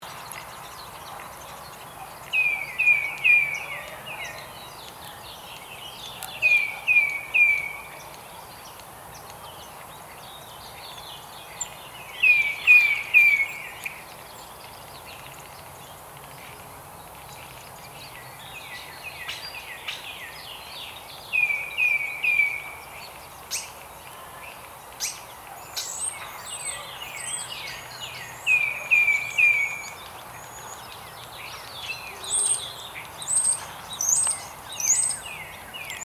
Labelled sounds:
Tufted Titmouse (Baeolophus bicolor)
- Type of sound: song
- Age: adult
- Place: DeWitt (near East Syracuse), Onondaga County, New York, United States
- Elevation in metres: 130
- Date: 2024-03-14 14:00
- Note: About 5m away in suburban yard